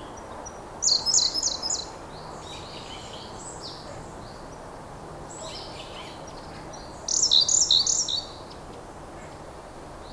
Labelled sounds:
Siberian Blue Robin (Larvivora cyane)
- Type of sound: song